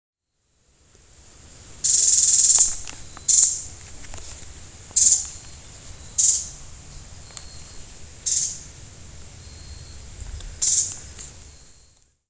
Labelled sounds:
Sharp-tailed Streamcreeper (Lochmias nematura)
- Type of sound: call
- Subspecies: sororius
- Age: adult
- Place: Cali, Valle del Cauca, Colombia
- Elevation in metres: 1800
- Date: 2020-12-12 16:30